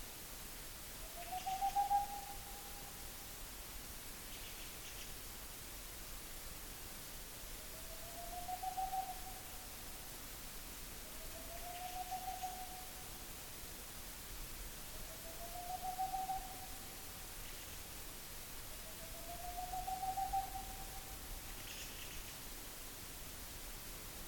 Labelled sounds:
Boreal Owl (Aegolius funereus)
- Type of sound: song